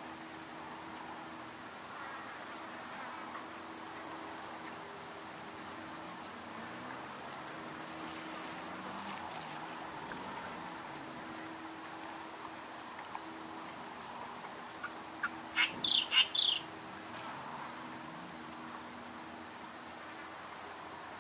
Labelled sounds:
Clamorous Reed Warbler (Acrocephalus stentoreus)
- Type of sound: song